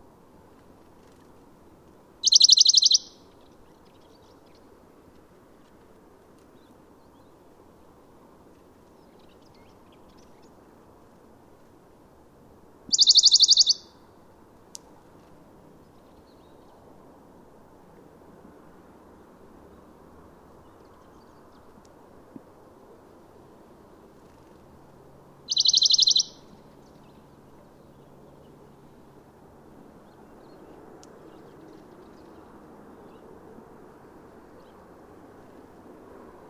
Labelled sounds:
Western Bonelli's Warbler (Phylloscopus bonelli)
- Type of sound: song